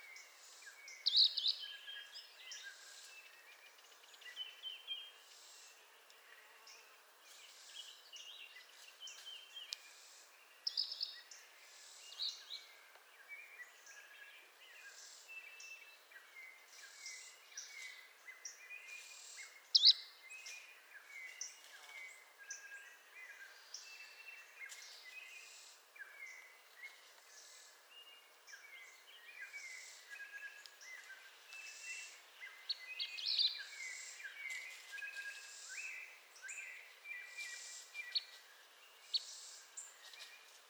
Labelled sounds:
Northern Tufted Flycatcher (Mitrephanes phaeocercus)
- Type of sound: call